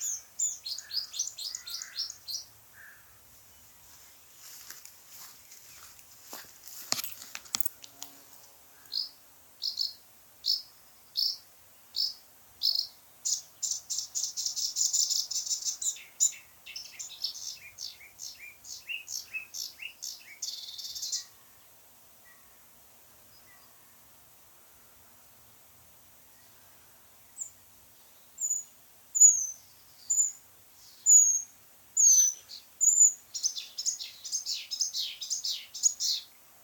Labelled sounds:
Marsh Warbler (Acrocephalus palustris)
- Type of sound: song